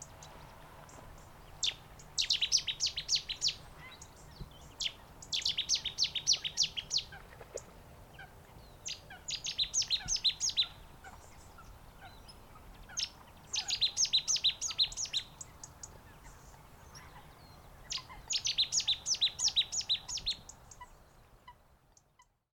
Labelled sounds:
Cetti's Warbler (Cettia cetti)
- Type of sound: song